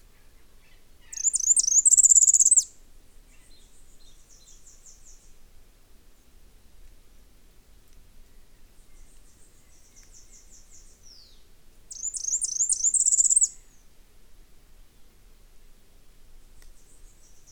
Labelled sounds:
Tropical Parula (Setophaga pitiayumi)
- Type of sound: song